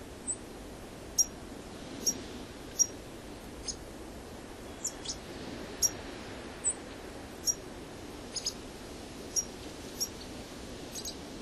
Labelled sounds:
White-crowned Sparrow (Zonotrichia leucophrys)
- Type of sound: call